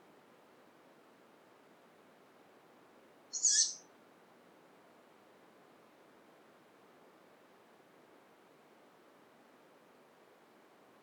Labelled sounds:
Tawny Owl (Strix aluco)
- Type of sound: begging call